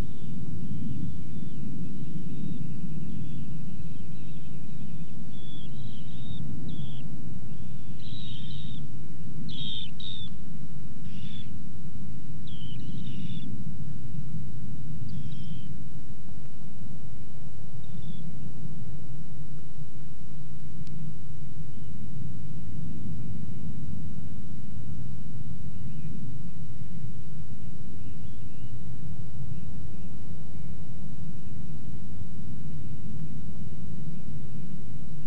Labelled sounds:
Dunlin (Calidris alpina)
- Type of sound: nocturnal flight call